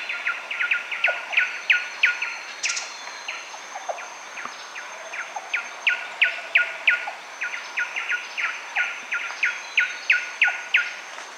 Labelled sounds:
Pin-striped Tit-Babbler (Mixornis gularis)
- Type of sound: song